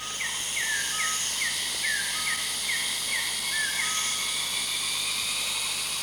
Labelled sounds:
Malayan Partridge (Arborophila campbelli)
- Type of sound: duet
- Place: Telecom loop. Fraser's Hill (Bukit Fraser), Pahang, Malaysia
- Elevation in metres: 1300
- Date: 1988-04-04 12:30